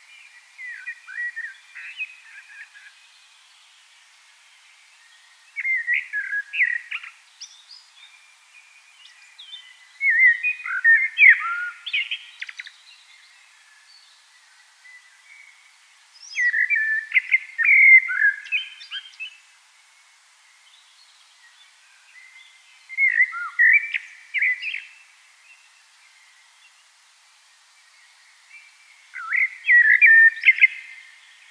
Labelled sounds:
Common Blackbird (Turdus merula)
- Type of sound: song